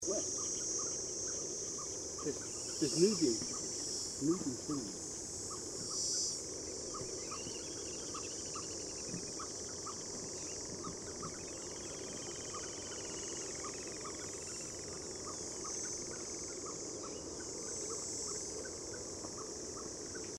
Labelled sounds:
Nubian Nightjar (Caprimulgus nubicus)
- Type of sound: song
- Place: Al Arida, Jazan, Saudi Arabia
- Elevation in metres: 170
- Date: 2022-08-19 18:00